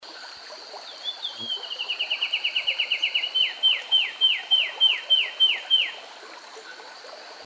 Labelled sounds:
Riverbank Warbler (Myiothlypis rivularis)
- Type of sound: song
- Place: Serra do Mar National Park - Santa Virginia - Sao Paulo State, Brazil
- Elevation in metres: 600
- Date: 1998-01-22 08:59
- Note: river in montane forest